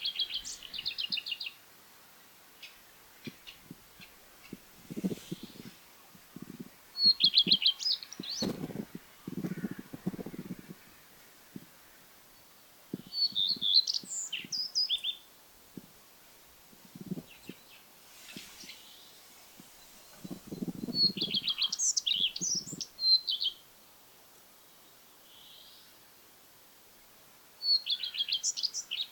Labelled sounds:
Common Redstart (Phoenicurus phoenicurus)
- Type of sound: song